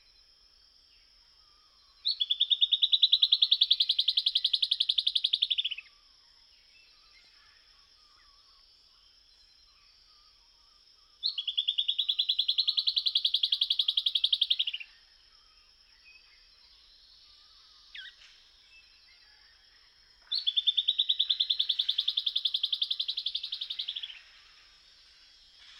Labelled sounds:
Silvered Antbird (Sclateria naevia)
- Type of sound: song
- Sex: male
- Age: adult
- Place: Palestina, Baures, Itenez, Beni Department, Bolivia
- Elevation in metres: 170
- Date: 2020-11-02 05:44
- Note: without noise suppression